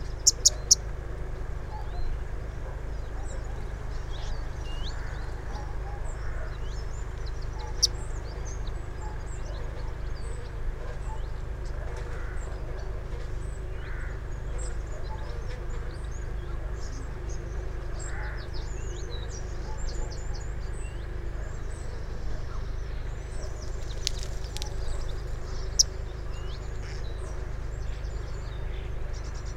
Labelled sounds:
Spotted Flycatcher (Muscicapa striata)
- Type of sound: alarm call